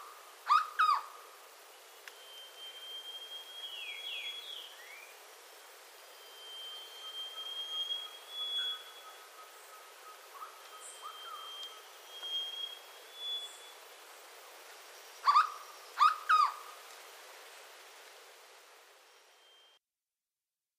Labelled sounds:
Hooded Berryeater (Carpornis cucullata)
- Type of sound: song